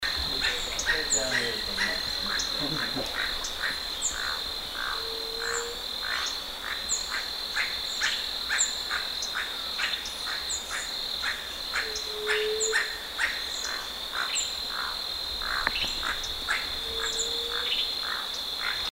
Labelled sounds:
Emerald Toucanet (Aulacorhynchus prasinus)
- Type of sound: call
- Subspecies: virescens
- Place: Guatemala Finca Las Nubes, Guatemala
- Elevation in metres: 1200
- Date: 2013-03-07 11:00